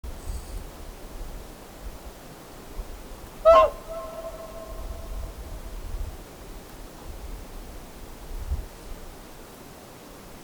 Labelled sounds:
Whooper Swan (Cygnus cygnus)
- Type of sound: call
- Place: Momskiy Natsional'nyy Ulus, Sakha Republic, Russian Federation
- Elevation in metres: 500
- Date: 2021-06-13 04:00